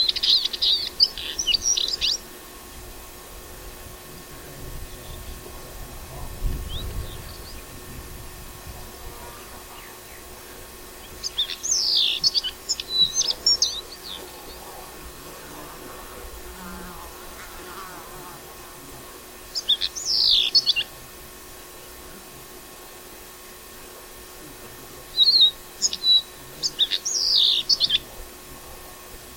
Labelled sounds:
Przevalski's Redstart (Phoenicurus alaschanicus)
- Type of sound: song